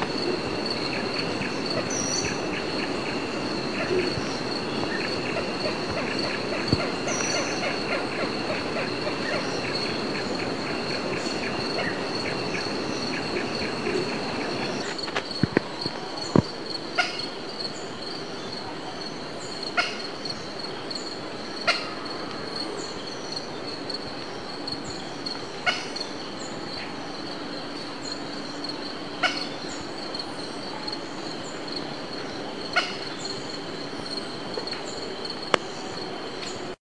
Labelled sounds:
Bicolored Hawk (Accipiter bicolor)
- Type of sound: call